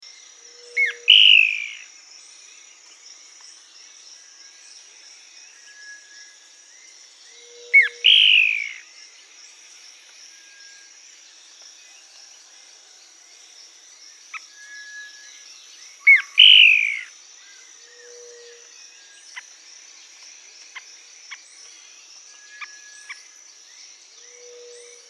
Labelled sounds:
Riparian Antbird (Cercomacroides fuscicauda)
- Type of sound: song
- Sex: male
- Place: Oceania, Madre de Dios, Peru
- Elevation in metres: 250
- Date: 2009-10-31 06:30